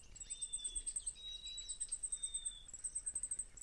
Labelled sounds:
Grey-headed Nigrita (Nigrita canicapillus)
- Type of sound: song
- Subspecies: emiliae
- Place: Adwuofua, Bia West, Western Region, Ghana
- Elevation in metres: 190
- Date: 2001-01-21 11:30
- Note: No modification. The coordinates are far from exact but this was recorded southwest of Adwoafua, where we drove into the managed forest of Bia Tributaries South Reserve on a wide dirt road, entering through Camp 15. The recording was made along the road. This song came from the forest. The high buzzing sound is perhaps an insect. ID thanks to James Bradley!